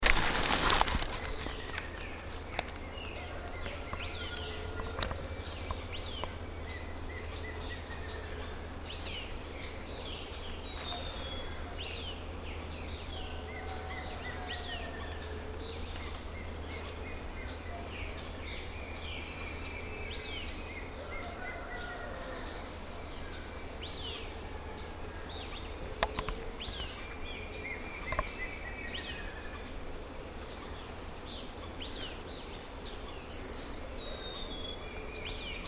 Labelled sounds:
Streaked Xenops (Xenops rutilans)
- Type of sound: song
- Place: São Sebastião da Grama, São Paulo, Brazil
- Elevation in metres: 1200
- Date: 2014-08-31 06:00